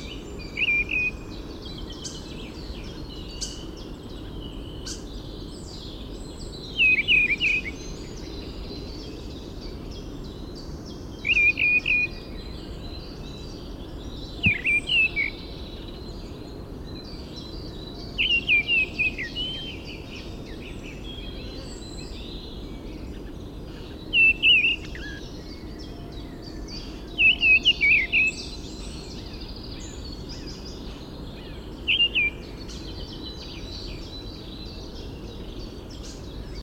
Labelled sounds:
Mistle Thrush (Turdus viscivorus)
- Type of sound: song